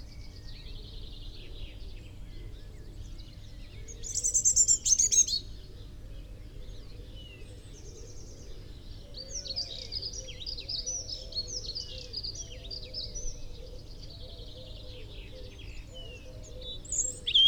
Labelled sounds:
European Robin (Erithacus rubecula)
- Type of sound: song